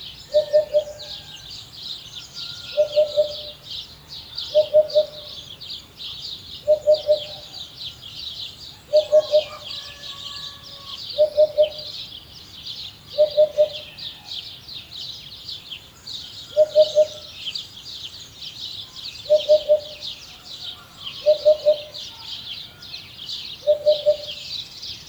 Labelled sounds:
Eurasian Hoopoe (Upupa epops)